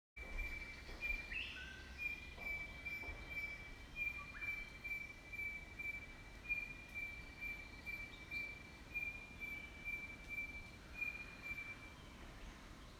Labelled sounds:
Eastern Yellow Robin (Eopsaltria australis)
- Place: Paluma, Townsville City, Queensland, Australia
- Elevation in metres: 900
- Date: 2021-09-14 07:30
- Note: Repeated piping of Eastern Yellow Robin. Was originally a mystery, but was solved